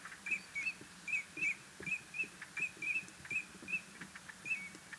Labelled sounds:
Eurasian Teal (Anas crecca)
- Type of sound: call
- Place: Suedsee, Laupheim, Biberach, Tübingen, Baden-Württemberg, Germany
- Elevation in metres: 500
- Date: 2023-12-13 14:07